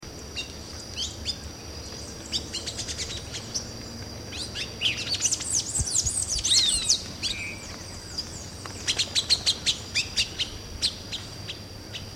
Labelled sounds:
Palm Tanager (Thraupis palmarum)
- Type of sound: duet
- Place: N of Esplanada, Bahia, Brazil
- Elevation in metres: 150
- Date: 2005-10-11 7:00